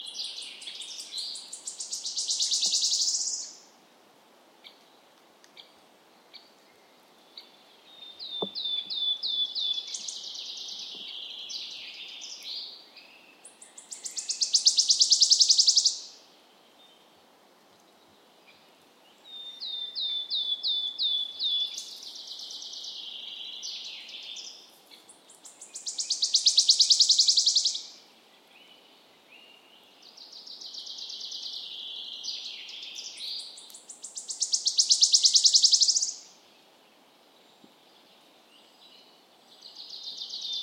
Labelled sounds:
Wood Warbler (Phylloscopus sibilatrix)
- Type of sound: song
- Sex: male
- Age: adult
- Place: Vouillé, Vienne, Nouvelle-Aquitaine, France
- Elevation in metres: 140
- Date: 2020-05-17 10:00
- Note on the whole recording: Mixed forest (mainly oaks and beeches)